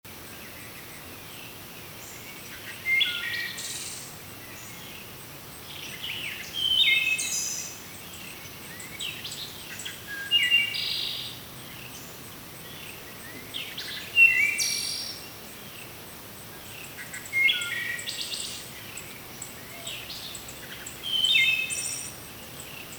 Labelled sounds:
Wood Thrush (Hylocichla mustelina)
- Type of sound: song
- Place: Gallant, Etowah County, Alabama, United States
- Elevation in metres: 200
- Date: 2019-06-26 07:30